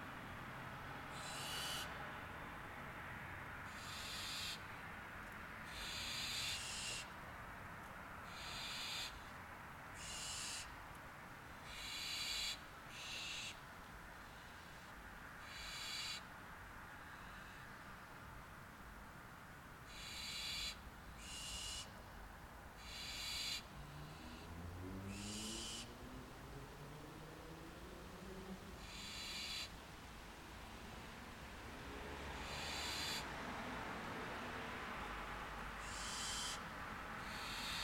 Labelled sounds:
Western Barn Owl (Tyto alba)